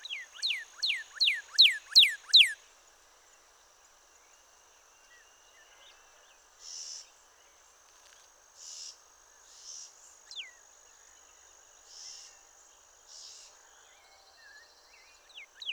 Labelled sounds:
Northern Cardinal (Cardinalis cardinalis)
- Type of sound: song
- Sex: male
- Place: Botanical Garden UNAM, Mexico
- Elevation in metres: 2300
- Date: 2018-06-06 09:30
- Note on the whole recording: wildtronics Mono Amplified Tascam DR 05 aufilter